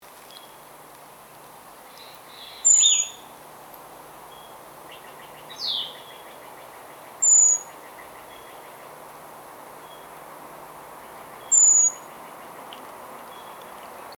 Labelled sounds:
Brown Creeper (Certhia americana)
- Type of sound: call
- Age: adult
- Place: Sierra Nevada (near Truckee), Nevada County, California, United States
- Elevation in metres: 1900
- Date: 2021-07-15 11:30
- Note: About 15m away within coniferous forest